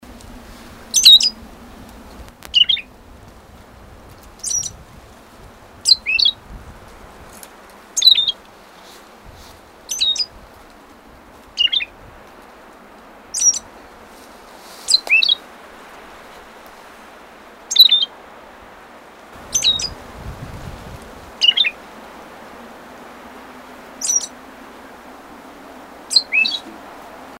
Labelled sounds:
Large-footed Finch (Pezopetes capitalis)
- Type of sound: song
- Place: Cerro de la Muerte, Talamanca Range, Costa Rica
- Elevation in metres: 3200
- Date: 2014-01-19 09:00